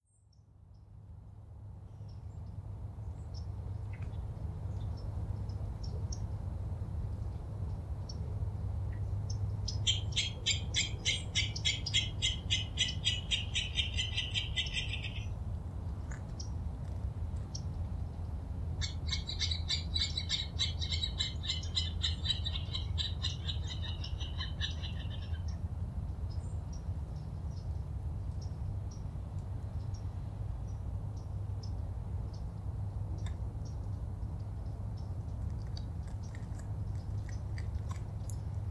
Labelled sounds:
Virginia Rail (Rallus limicola)
- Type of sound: call
- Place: Savannah, Chatham County, Georgia, United States
- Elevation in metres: 0
- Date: 2018-11-21 10:00
- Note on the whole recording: This recording was made at a spot on Hutchinson Island, Chatham County which has consistently yielded wintering rails. It is not approachable for direct observation so we rely on vocalizations. I initiated a brief taped call, but it was at least five minutes before the bird(s) responded. I heard two from different locations, but the recording is mono. Yellow-rumped Warbler chip notes can also be heard, and possibly Hermit Thrush and Blue Jay unless the high-pitched call immediately prior to one of the vocalization sequences is actually a rail (?). Recording is MP3 at -12db and modified by noise reduction of 12db. The industrial background noise in this location is abysmal. The microphone is highly directional and very sensitive, and in this case slightly off axis since I could not see the birds. The intervals between vocalizations are largely intact, the 15 or 20 seconds of exception is removal of my footfall, which would have reduced the gain since that exceeded the sound of the subject in all but one sequence